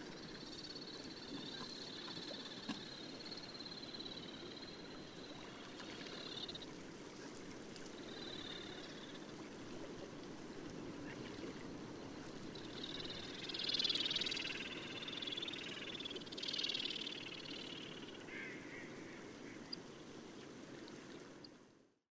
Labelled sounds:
Madagascar Grebe (Tachybaptus pelzelnii)
- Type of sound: song